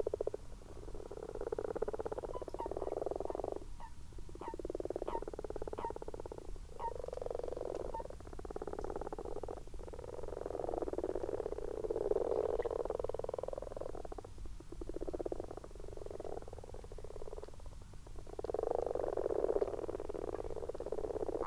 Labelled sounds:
Common Frog (Rana temporaria)
- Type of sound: advertisement call